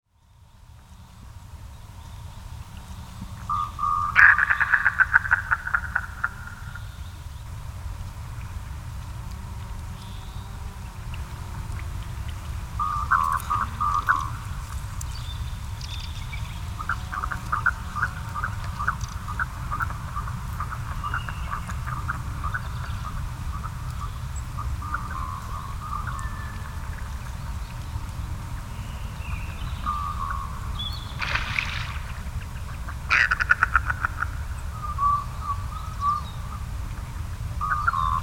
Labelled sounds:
Common Merganser (Mergus merganser)
- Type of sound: song
- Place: Lindholm Hoved, Ry, Skanderborg Municipality, Central Denmark Region, Denmark
- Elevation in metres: 30
- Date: 2022-03-19 15:00
- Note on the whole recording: Small wintering flock displaying. A rather low wandering voice with a typical built-in distance and echo - difficult to record